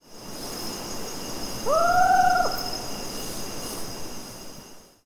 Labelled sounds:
Tawny-browed Owl (Pulsatrix koeniswaldiana)
- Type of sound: alarm call, call
- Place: Guaraní, Misiónes, Argentina
- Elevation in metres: 360
- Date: 2018-04-29 00:30